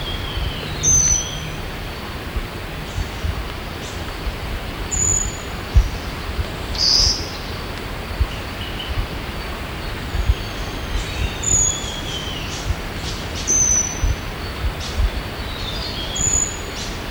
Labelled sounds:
Pygmy Cupwing (Pnoepyga pusilla)
- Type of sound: song